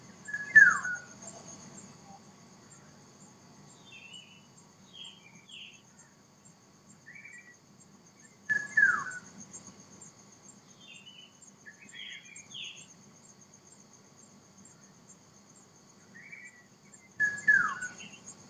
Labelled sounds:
Indian Golden Oriole (Oriolus kundoo)
- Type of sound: song
- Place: Islamabad, Islamabad District, Islamabad Capital Territory, Pakistan
- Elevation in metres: 550
- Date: 2013-07-12 04:30
- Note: At night in tree. Often seen and recorded